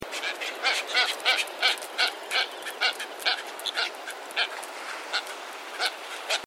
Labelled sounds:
Brown Booby (Sula leucogaster)
- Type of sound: call
- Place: Isla Pajarera, Bahia de Chamela, Jalisco, Mexico
- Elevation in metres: 20
- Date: 2013-05-06 11:00